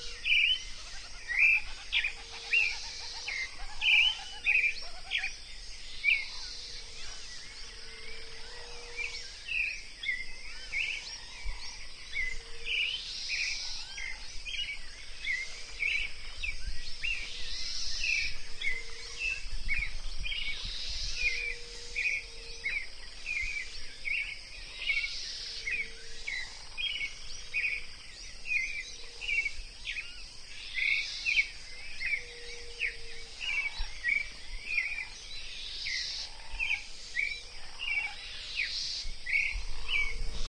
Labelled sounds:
Creamy-bellied Thrush (Turdus amaurochalinus)
- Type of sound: song